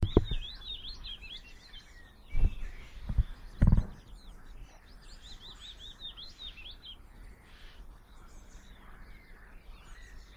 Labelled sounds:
Willow Warbler (Phylloscopus trochilus)
- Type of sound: song
- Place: Bamberg, Oberfranken, Bayern, Germany
- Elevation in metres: 280
- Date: 2016-06-04 12:00
- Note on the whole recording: presumed mixed singer Willow Warbler x Siberian Chiffchaff, present second year in a row; unlike in the first year there are at least two individuals with this "mixed song", which both also sing more strophes typical for Willow. second bird, most strophes are "mixed"